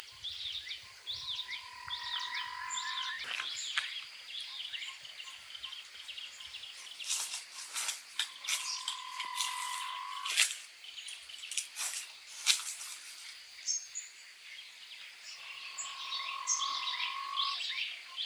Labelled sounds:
Grauer's Warbler (Graueria vittata)
- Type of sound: call
- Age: adult
- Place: Bwindi, Western Region, Uganda
- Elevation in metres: 2300
- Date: 2021-07-22 10:45
- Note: 3 soft calls of a bird close to the road